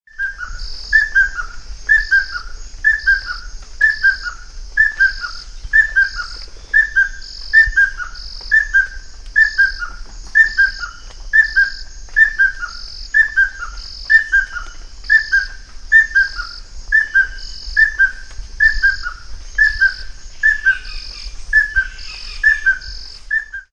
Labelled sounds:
Chestnut-headed Crake (Rufirallus castaneiceps)
- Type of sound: Song
- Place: Allpahuayo-Mishana Reserve, Loreto, Peru
- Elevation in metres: 150
- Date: 2010-05-29 6:35
- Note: After playback. Middle of a longer series